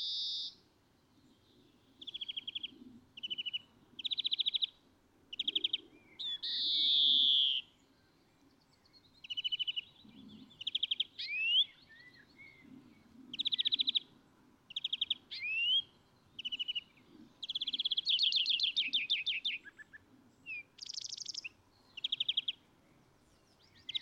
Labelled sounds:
European Greenfinch (Chloris chloris)
- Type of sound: song